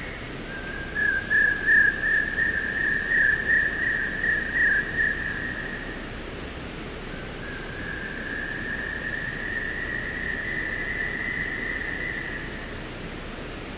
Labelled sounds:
Large Hawk-Cuckoo (Hierococcyx sparverioides)
- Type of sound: song